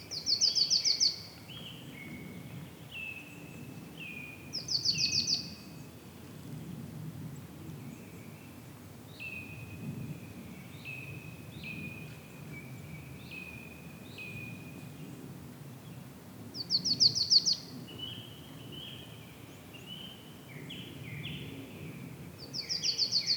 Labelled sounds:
Marsh Tit (Poecile palustris)
- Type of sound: song